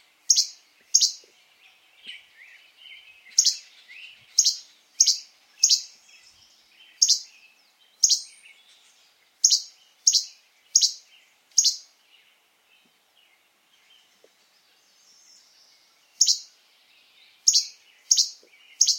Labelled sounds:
Least Flycatcher (Empidonax minimus)
- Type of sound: song